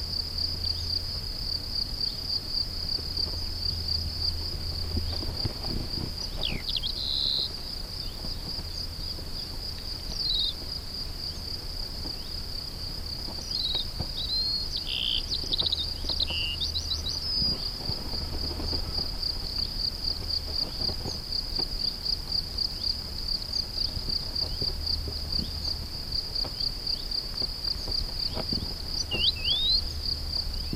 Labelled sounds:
Eurasian Skylark (Alauda arvensis)
- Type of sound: call